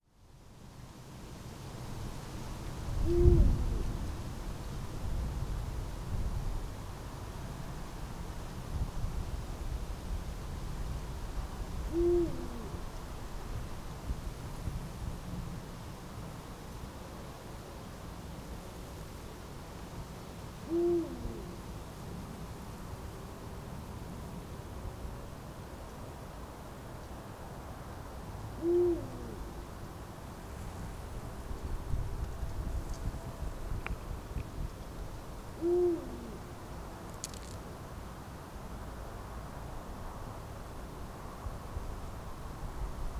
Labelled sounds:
Eurasian Eagle-Owl (Bubo bubo)
- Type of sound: song
- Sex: male
- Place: Naturpark Stromberg-Heuchelberg, Baden-Württemberg, Germany
- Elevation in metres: 420
- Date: 2016-11-25
- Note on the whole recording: Mixed forest, late dusk. Not exact location due to conservation. Same bird as XC344565 and XC344570